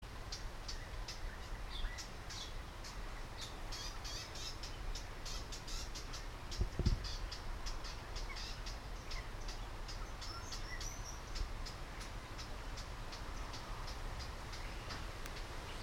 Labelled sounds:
Eurasian Blackcap (Sylvia atricapilla)
- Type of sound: alarm call
- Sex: male
- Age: adult
- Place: Eğirdir, Eğirdir, Isparta, Turkey
- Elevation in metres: 900
- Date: 2022-09-19 11:30
- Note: The bird was defending its fig tree against to other bird species that wants to feed on